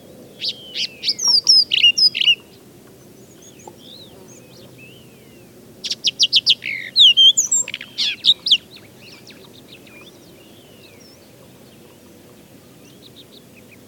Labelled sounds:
Sabota Lark (Calendulauda sabota)
- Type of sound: song